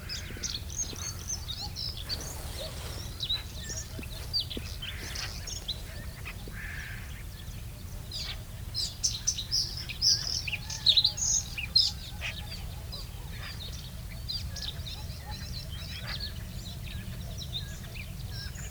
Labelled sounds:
Bluethroat (Luscinia svecica)
- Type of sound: song